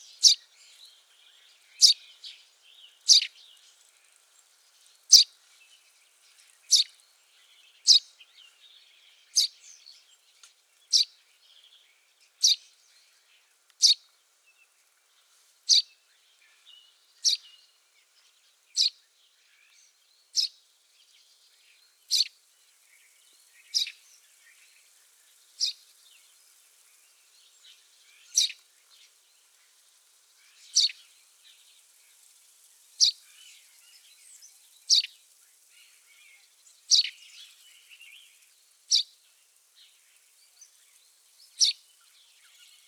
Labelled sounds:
Eurasian Tree Sparrow (Passer montanus)
- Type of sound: call